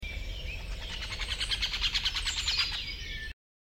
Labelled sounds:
Song Thrush (Turdus philomelos)
- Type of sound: alarm call
- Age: adult
- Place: Vaux-en-Bugey, Ain, Auvergne-Rhône-Alpes, France
- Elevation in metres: 600
- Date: 2020-03-17 07:30